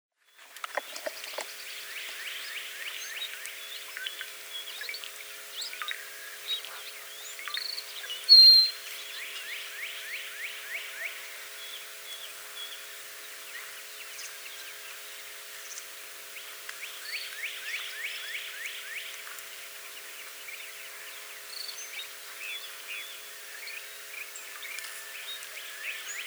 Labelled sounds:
Bronzed Cowbird (Molothrus aeneus)
- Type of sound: call, song
- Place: Edinburg, Hidalgo, Texas, United States
- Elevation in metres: 20
- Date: 2017-04-27 08:30
- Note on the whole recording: Natural quiet gurgle song and loud 'hee' calls from one of three males on powerlines over open Prosopis-dominated brushland. The vocalizing male was focusing his display (with open wings and bowing) towards adjacent male. Humming from powerlines loud